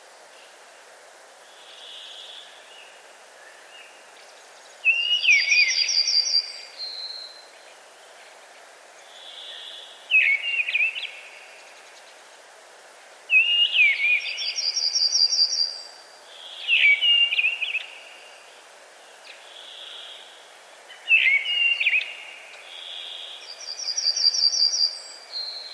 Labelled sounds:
Mistle Thrush (Turdus viscivorus)
- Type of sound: song
- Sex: male
- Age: adult
- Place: Bardufoss, Målselv, Troms og Finnmark, Norway
- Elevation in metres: 50
- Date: 2020-05-17 10:00